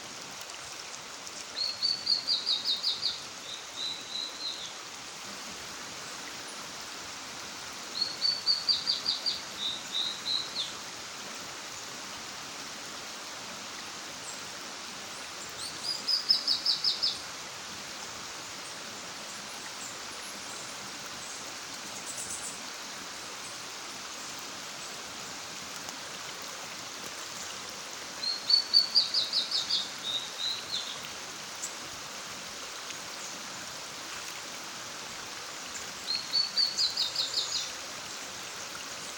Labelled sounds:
Dull-mantled Antbird (Sipia laemosticta)
- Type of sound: song
- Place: Road between El Valle and Altos del Maria, Panama
- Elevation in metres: 750
- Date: 2020-11-08 08:06
- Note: Creek noise in background. Same birds as in XC604139